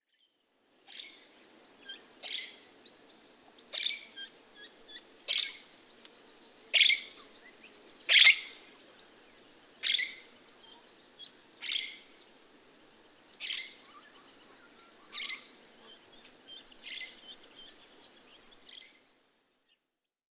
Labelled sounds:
Red-winged Parrot (Aprosmictus erythropterus)
- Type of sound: flight call
- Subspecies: erythropterus
- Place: Bowra Station, near Cunnamulla, Queensland, Australia
- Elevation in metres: 200
- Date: 2015-10-13 18:00